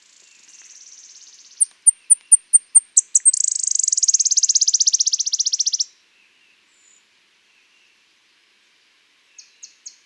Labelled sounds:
Gansu Leaf Warbler (Phylloscopus kansuensis)